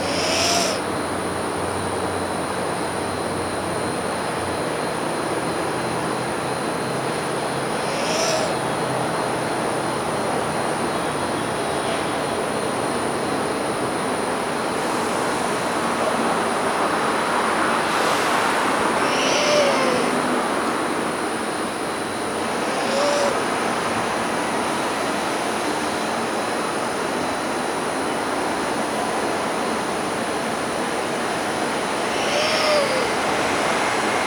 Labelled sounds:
Spotted Wood Owl (Strix seloputo)
- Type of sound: call